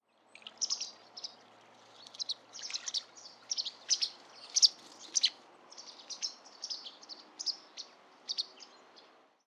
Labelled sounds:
White Wagtail (Motacilla alba)
- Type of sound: flight call
- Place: Sönnerstgrundet, Umeå, Västerbottens län, Sweden
- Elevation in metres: 0
- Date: 2021-08-31 06:30